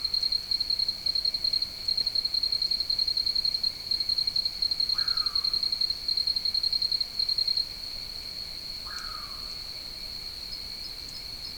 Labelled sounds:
Ocellated Poorwill (Nyctiphrynus ocellatus)
- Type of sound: song